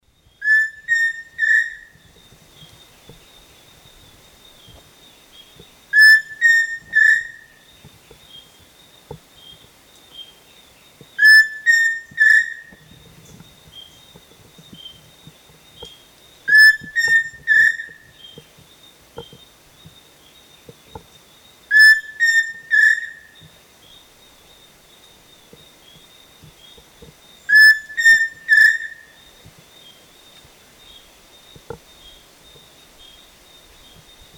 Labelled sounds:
Pheasant Cuckoo (Dromococcyx phasianellus)
- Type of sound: song
- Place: Cerro Musun, Nicaragua
- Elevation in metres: 1150
- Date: 2011-03-27